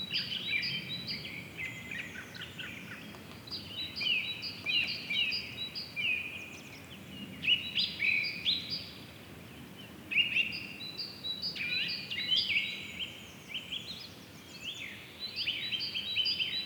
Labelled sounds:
Song Thrush (Turdus philomelos)
- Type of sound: song